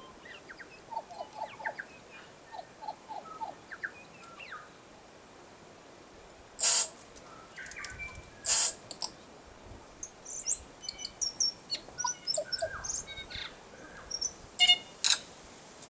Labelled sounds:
Tui (Prosthemadera novaeseelandiae)
- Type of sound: song